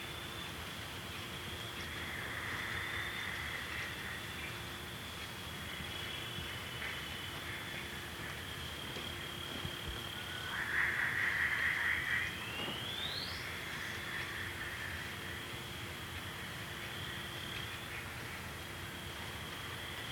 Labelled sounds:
Sickle-winged Guan (Chamaepetes goudotii)
- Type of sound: call